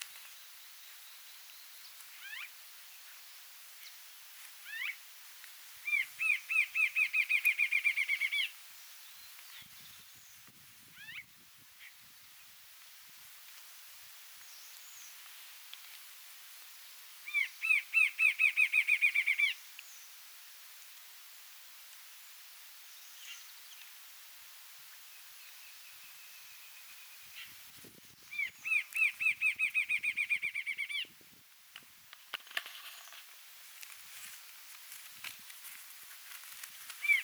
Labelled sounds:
Rufous-capped Antshrike (Thamnophilus ruficapillus)
- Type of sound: song